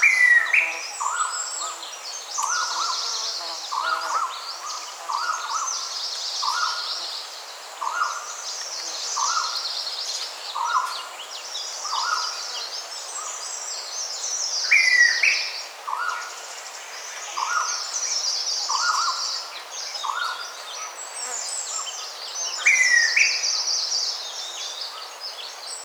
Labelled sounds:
Blue Pitta (Hydrornis cyaneus)
- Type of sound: song